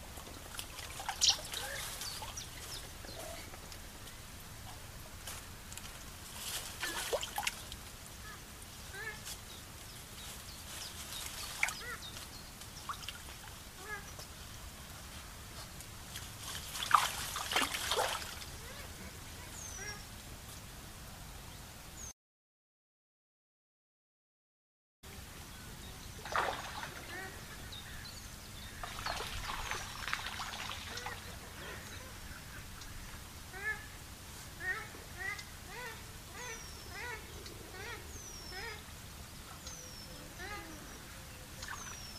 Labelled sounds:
Western Swamphen (Porphyrio porphyrio)
- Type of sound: call